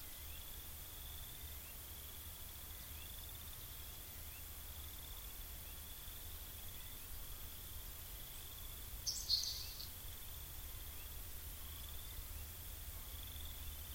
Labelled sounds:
Nelson's Sparrow (Ammospiza nelsoni)
- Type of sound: song